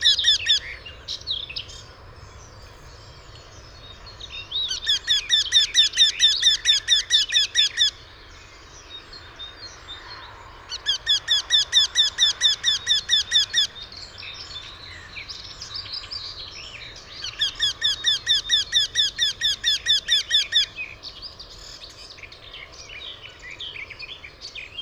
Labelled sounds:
Eurasian Wryneck (Jynx torquilla)
- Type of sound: song